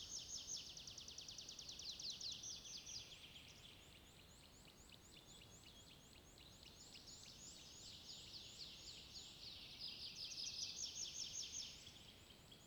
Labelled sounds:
Tree Pipit (Anthus trivialis)
- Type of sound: song